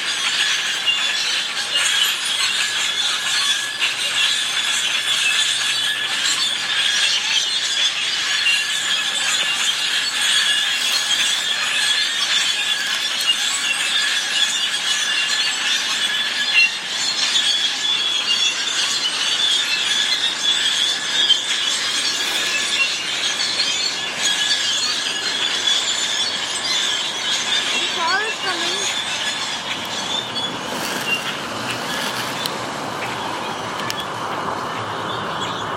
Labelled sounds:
Common Grackle (Quiscalus quiscula)